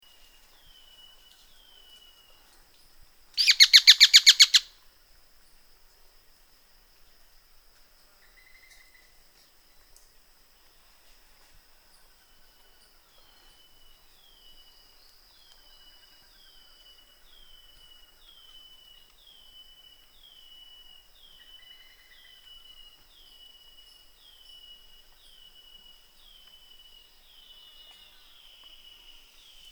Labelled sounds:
Black Manakin (Xenopipo atronitens)
- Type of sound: call
- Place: Mitu, Vaupes, Colombia
- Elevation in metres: 190
- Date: 2011-06-09 08:10
- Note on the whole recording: in response to playback, song from a female bird